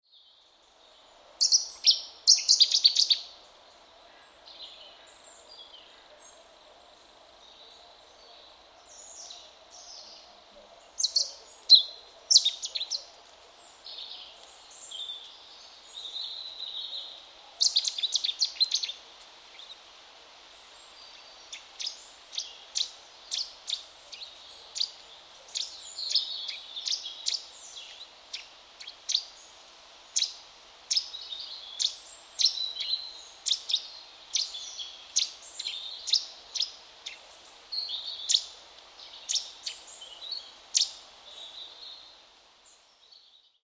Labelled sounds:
Cetti's Warbler (Cettia cetti)
- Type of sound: song
- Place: Sisalde, Ames, A Coruña, Galicia, Spain
- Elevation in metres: 30
- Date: 2022-10-09 11:00